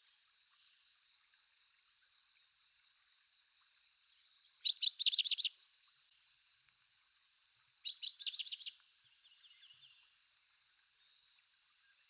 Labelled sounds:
Oaxaca Sparrow (Aimophila notosticta)
- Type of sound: song